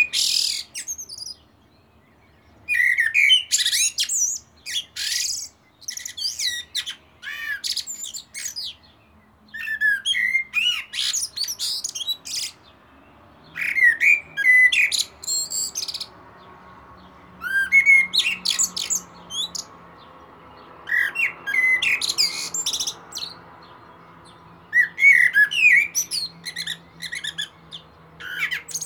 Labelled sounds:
Common Blackbird (Turdus merula)
- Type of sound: song